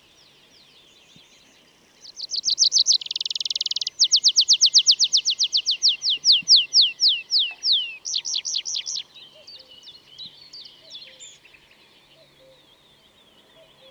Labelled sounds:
Tree Pipit (Anthus trivialis)